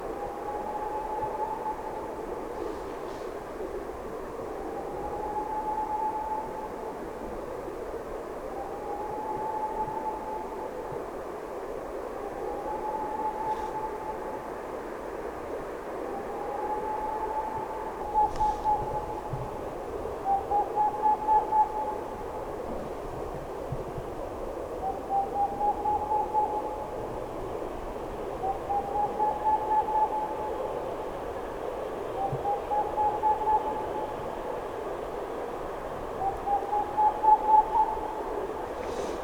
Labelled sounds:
Boreal Owl (Aegolius funereus)
- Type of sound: song
- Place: Bording, Ikast-Brande Municipality, Central Denmark Region, Denmark
- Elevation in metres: 80
- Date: 2024-03-21 20:30
- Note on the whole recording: Some wind, bur clear